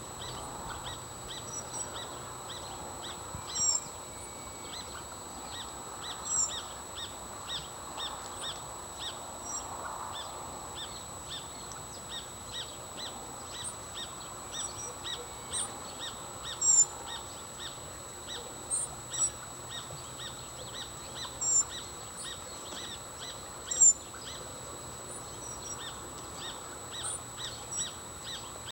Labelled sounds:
Chestnut-backed Tanager (Stilpnia preciosa)
- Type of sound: call